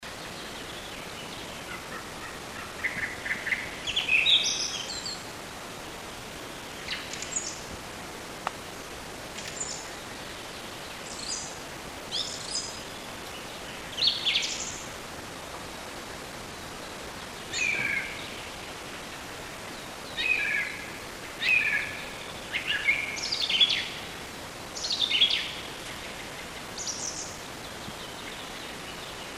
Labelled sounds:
Song Thrush (Turdus philomelos)
- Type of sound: song
- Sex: male
- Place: Guryevsky District, Kemerovskaya oblast', Russian Federation
- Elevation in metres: 320
- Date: 2009-04-24 11:00